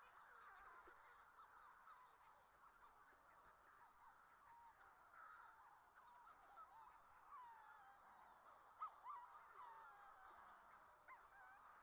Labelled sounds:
Manx Shearwater (Puffinus puffinus)
- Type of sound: call